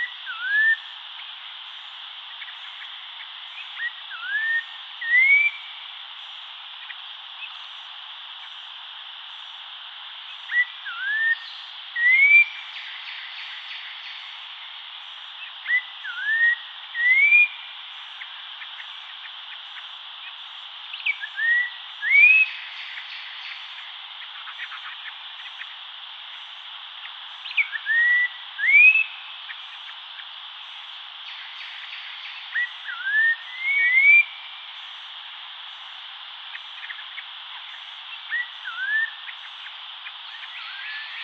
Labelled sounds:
Tanzanian Illadopsis (Illadopsis distans)